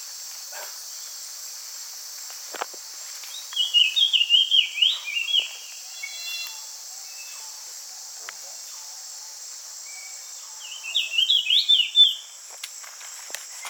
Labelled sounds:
Cream-throated White-eye (Zosterops atriceps)
- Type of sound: call